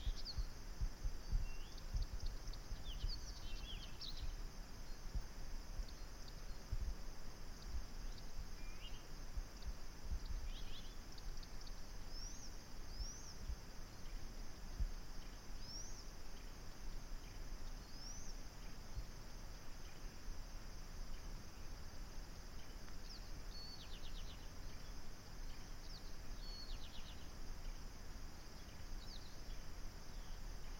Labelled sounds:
Blyth's Reed Warbler (Acrocephalus dumetorum)
- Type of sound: song